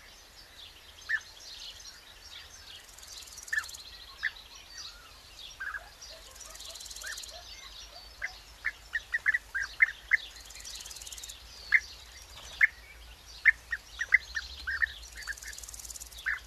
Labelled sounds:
European Bee-eater (Merops apiaster)